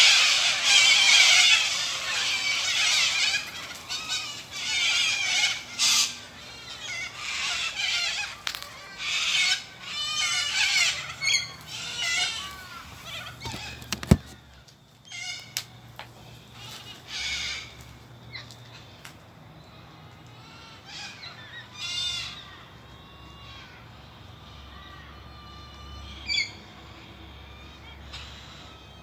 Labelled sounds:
Little Corella (Cacatua sanguinea)
- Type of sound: call